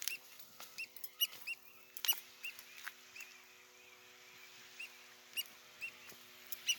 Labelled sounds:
Black Oystercatcher (Haematopus bachmani)
- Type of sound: alarm call, call
- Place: Greater Vancouver A (near Delta), Metro Vancouver, British Columbia, Canada
- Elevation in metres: 0
- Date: 2022-07-27 12:00
- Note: pair with juvenile